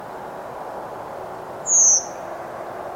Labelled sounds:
Redwing (Turdus iliacus)
- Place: Holsbeek, Vlaams-Brabant, Vlaanderen, Belgium
- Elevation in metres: 50
- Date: 2020-11-30 23:00